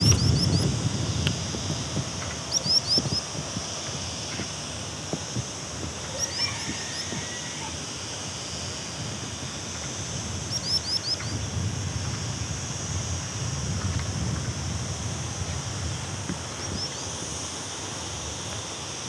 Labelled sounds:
Common Sandpiper (Actitis hypoleucos)
- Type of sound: flight call
- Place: Cabanas de Tavira (near Cabanas), Tavira, Faro, Portugal
- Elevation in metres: 0
- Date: 2019-08-26 11:11